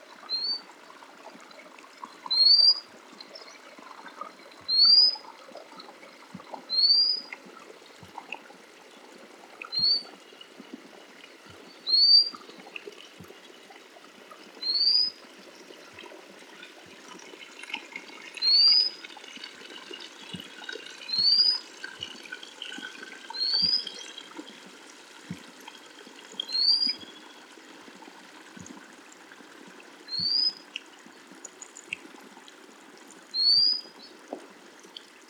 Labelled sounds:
White-capped Redstart (Phoenicurus leucocephalus)
- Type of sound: call